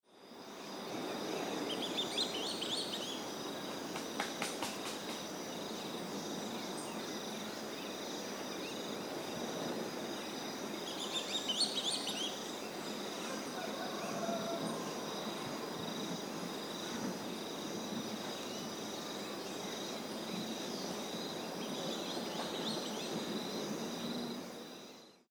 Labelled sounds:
Swallow-tailed Kite (Elanoides forficatus)
- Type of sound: flight call
- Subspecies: yetapa
- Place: Zumba, Zamora Chinchipe, Ecuador
- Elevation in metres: 1200
- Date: 2017-10-04 08:00